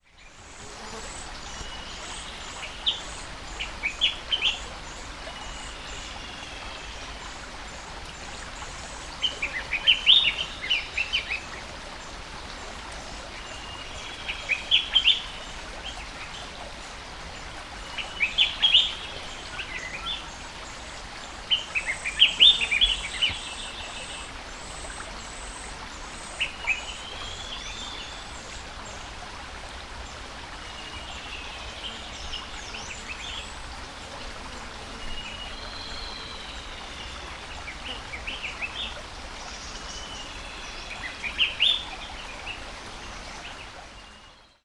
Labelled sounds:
Collared Finchbill (Spizixos semitorques)
- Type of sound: song
- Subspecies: semitorques
- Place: Shangrao, Jiangxi, China
- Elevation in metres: 80
- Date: 2017-04-24 10:30